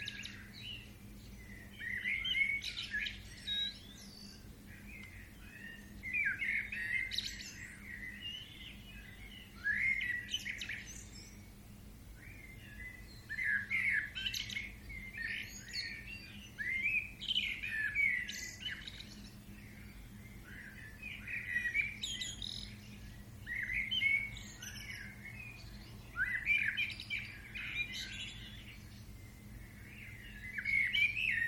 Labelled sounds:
Common Blackbird (Turdus merula)
- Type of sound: song